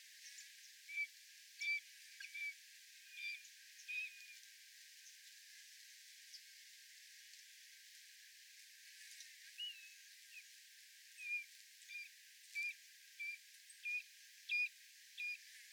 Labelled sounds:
Swainson's Hawk (Buteo swainsoni)
- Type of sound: call